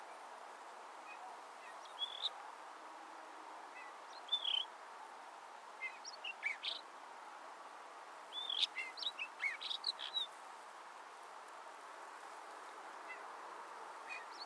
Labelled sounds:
Buff-streaked Chat (Campicoloides bifasciatus)
- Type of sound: song
- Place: Grahamstown, Western District, Eastern Cape, South Africa
- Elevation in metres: 700
- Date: 2019-08-01 08:30
- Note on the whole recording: Bird seen calling from the edge of a rocky outcrop in the early morning in winter